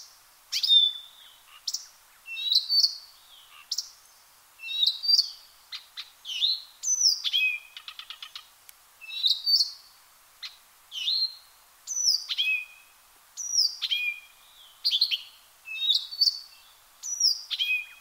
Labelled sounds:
Blyth's Reed Warbler (Acrocephalus dumetorum)